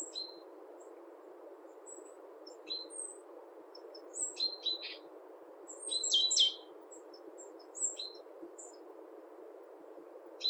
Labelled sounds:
Great Tit (Parus major)